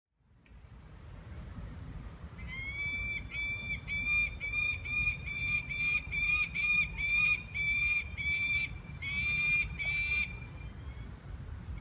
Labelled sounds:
Peregrine Falcon (Falco peregrinus)
- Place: Kreisfreie Stadt München (near München), Oberbayern, Bayern, Germany
- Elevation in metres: 550
- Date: 2021-07-29 06:45